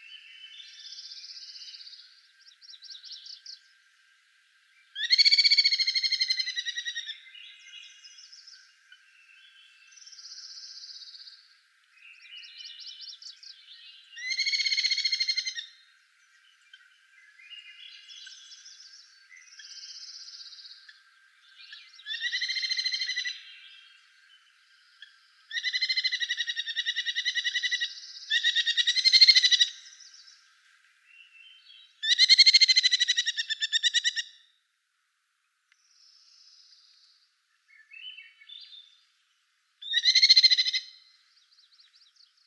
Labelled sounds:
Merlin (Falco columbarius)
- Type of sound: call